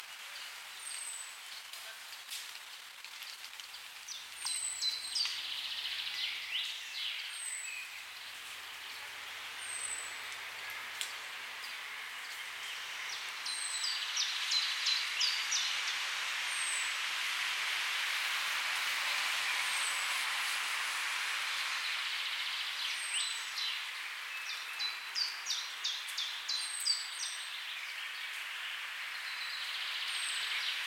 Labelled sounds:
European Robin (Erithacus rubecula)
- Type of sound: call
- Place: Palangos miesto savivaldybė (near Palanga), Palangos miesto savivaldybė, Klaipėda County, Lithuania
- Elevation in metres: 10
- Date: 2014-06-06 12:07
- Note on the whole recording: In canopy, woodland, some conifers mixed with many other tress such as birch, oak, ash?, etc. Background Phylloscopus collybita and Fringilla coelebs. Identified as Erithacus rubecula by Piotr Szczypinski, which I agree